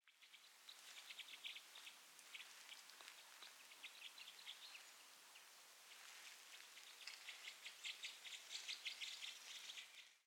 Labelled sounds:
Red Crossbill (Loxia curvirostra)
- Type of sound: flight call
- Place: Parigné-l'Évêque, Sarthe, Pays de la Loire, France
- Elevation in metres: 90
- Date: 2021-11-10 15:00